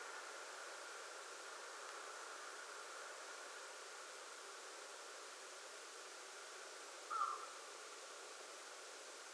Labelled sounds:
Eurasian Bittern (Botaurus stellaris)
- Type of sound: nocturnal flight call
- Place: Lunel, Hérault, Occitanie, France
- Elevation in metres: 10
- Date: 2020-11-11 01:55